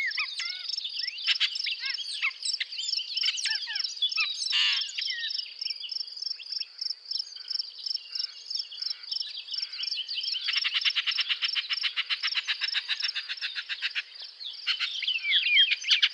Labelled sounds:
Bullock's Oriole (Icterus bullockii)